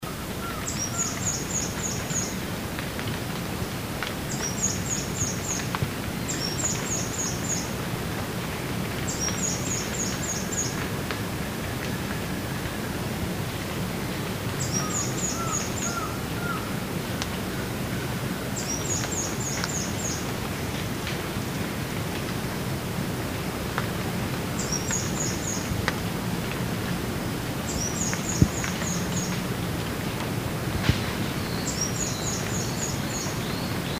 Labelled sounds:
White-chinned Sapphire (Chlorestes cyanus)
- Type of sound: song
- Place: Left bank of Rio Teles Pires, Paranaita, Mato Grosso, Brazil
- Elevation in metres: 190
- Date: 2009-06-07 07:24
- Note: series of vocalization 'types'recorded in the same localities